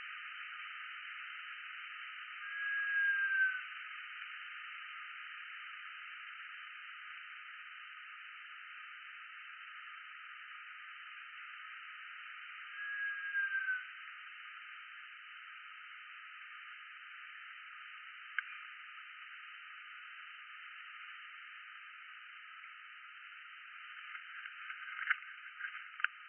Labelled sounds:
Sunbittern (Eurypyga helias)
- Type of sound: song